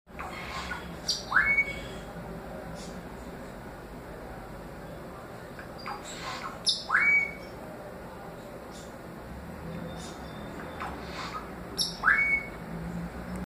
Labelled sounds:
Melodious Blackbird (Dives dives)
- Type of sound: call
- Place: San Salvador, San Salvador, San Salvador Department, El Salvador
- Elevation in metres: 850
- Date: 2017-03-16 14:00
- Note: Grabación en vídeo y convertidor a mp3, un individuo